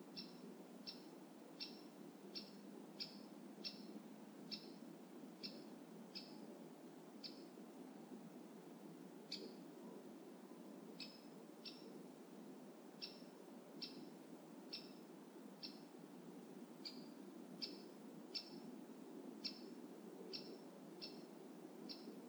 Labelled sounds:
Great Spotted Woodpecker (Dendrocopos major)
- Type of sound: alarm call